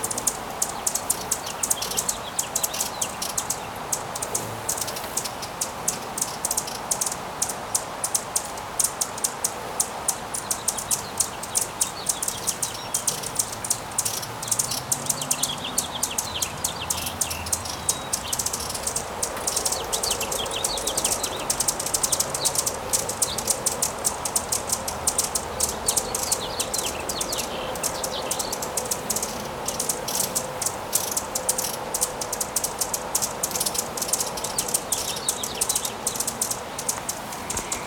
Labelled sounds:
Anna's Hummingbird (Calypte anna)
- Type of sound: call